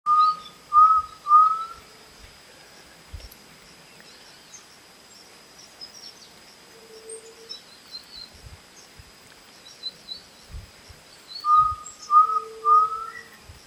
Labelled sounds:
Undulated Tinamou (Crypturellus undulatus)
- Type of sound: song
- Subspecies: vermiculatus
- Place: Santa Rita do Novo Destino, Goiás, Chácara Jayrson, Brazil
- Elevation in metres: 500
- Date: 2018-02-07 06:27